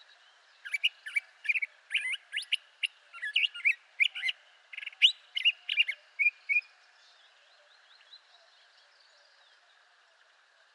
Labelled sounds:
Curve-billed Thrasher (Toxostoma curvirostre)
- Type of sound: song